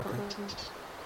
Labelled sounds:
Lesser Whitethroat (Curruca curruca)
- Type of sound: call
- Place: Erdene, Töv, Mongolia
- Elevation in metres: 1600
- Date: 2017-06-02 08:00